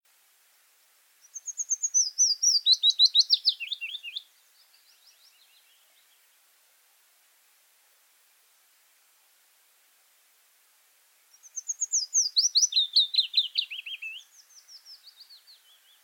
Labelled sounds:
Willow Warbler (Phylloscopus trochilus)
- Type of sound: song
- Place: Lierne, Trøndelag, Norway
- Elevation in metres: 380
- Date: 2019-05-20 16:45